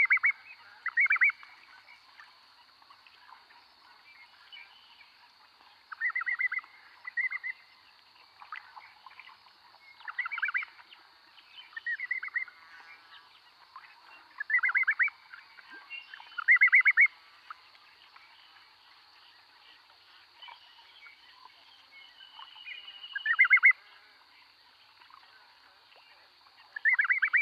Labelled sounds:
Willet (Tringa semipalmata)
- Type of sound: call